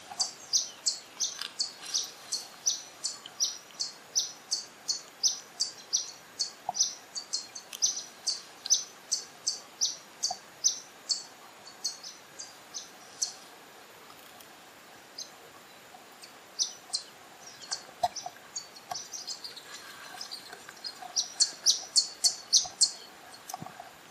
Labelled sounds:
White-vented Violetear (Colibri serrirostris)
- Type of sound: song
- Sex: female
- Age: adult
- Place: Santa Rita do Novo Destino, Goiás, Chácara Jayrson, Brazil
- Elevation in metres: 500
- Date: 2022-07-30 7:41